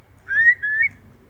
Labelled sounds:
Eurasian Curlew (Numenius arquata)
- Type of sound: flight call
- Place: Ponte de acesso Praia do Barril, Tavira, Faro, Portugal
- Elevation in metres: 0
- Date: 2021-09-28 19:28